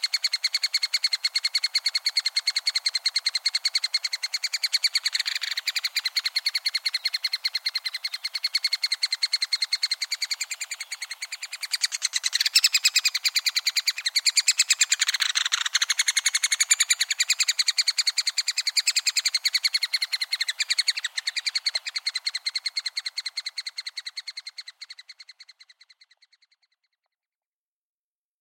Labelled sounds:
Eurasian Three-toed Woodpecker (Picoides tridactylus)
- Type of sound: begging call